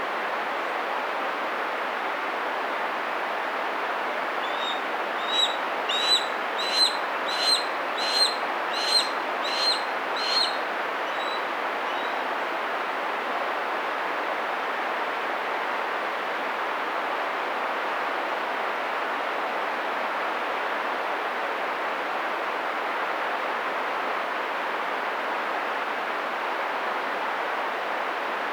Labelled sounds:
Harris's Hawk (Parabuteo unicinctus)